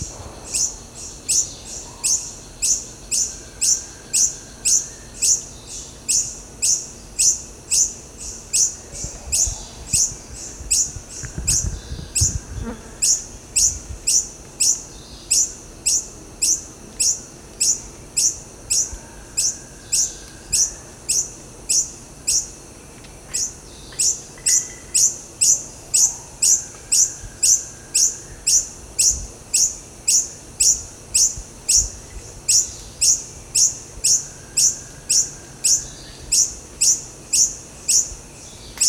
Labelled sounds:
Long-billed Hermit (Phaethornis longirostris)
- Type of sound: song